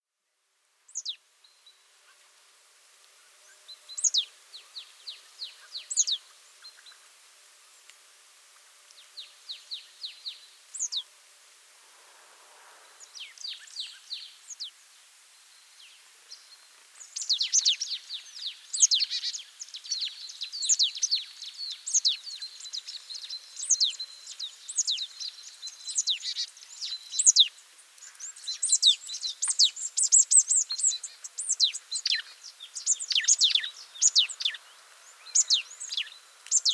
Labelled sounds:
Marsh Tit (Poecile palustris)
- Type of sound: call, song
- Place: Gaspari, Lessinia, Verona, Veneto, Italy
- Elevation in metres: 1200
- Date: 2017-02-11 11:00